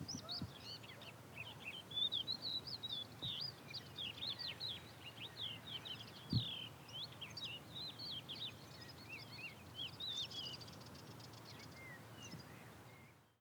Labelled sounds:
Thekla's Lark (Galerida theklae)
- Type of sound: flight call, song
- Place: Salinas da Ribeira do Almargem, Tavira, Faro, Portugal
- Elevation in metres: 0
- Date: 2020-05-09 09:15